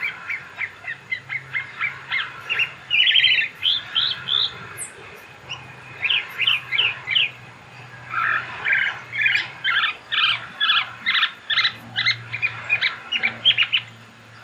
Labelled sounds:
Chalk-browed Mockingbird (Mimus saturninus)
- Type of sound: song